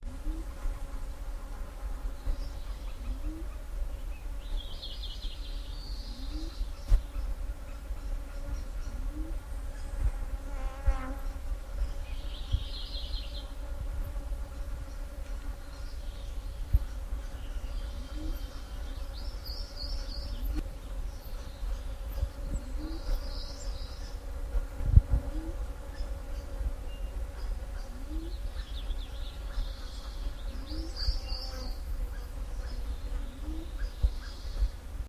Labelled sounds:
Red-eared Fruit Dove (Ptilinopus fischeri)
- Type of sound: song
- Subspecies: centralis
- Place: Gunung Rorekautimbu, Central Sulawesi, Indonesia
- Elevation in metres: 1700
- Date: 2009-12-08